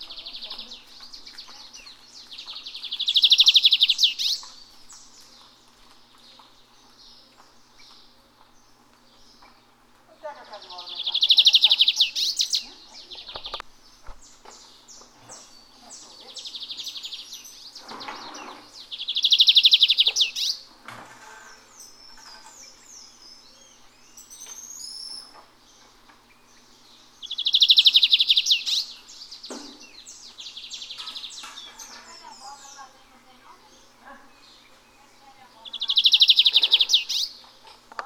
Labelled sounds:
Lined Seedeater (Sporophila lineola)
- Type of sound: song